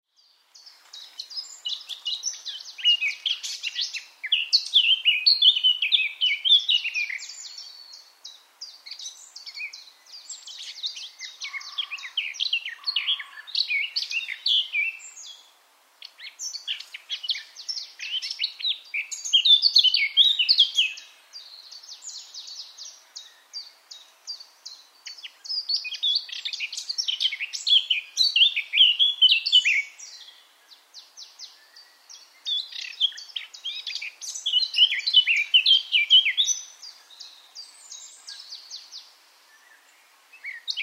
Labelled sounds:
Eurasian Blackcap (Sylvia atricapilla)
- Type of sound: song
- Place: Duintuin eo Meijendel, Wassenaar, ZH, Netherlands
- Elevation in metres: 3
- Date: 2013-05-27 05:42
- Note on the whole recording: Marsh Tit in the background is XC135283. [52.129, 4.332]